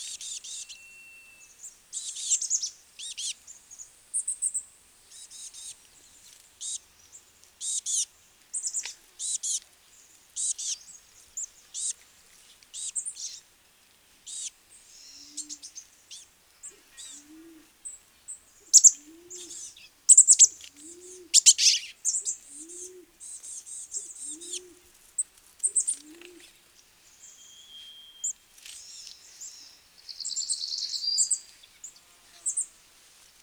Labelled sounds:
Chestnut-backed Chickadee (Poecile rufescens)
- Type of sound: call